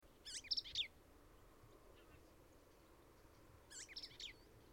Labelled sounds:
Dwarf Vireo (Vireo nelsoni)
- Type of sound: song
- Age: adult
- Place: Azumbilla, Nicolás Bravo, Puebla, Mexico
- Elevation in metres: 2200
- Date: 2021-12-22 07:30